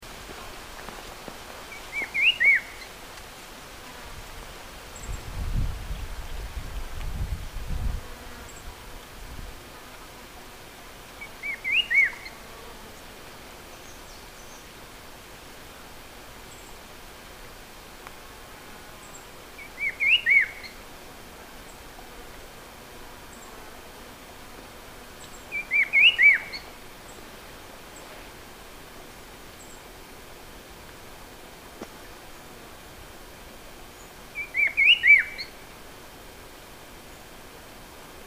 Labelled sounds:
Brown-capped Laughingthrush (Trochalopteron austeni)
- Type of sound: song
- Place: Mount Victoria, Myanmar
- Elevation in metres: 2500
- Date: 2011-01-15 10:00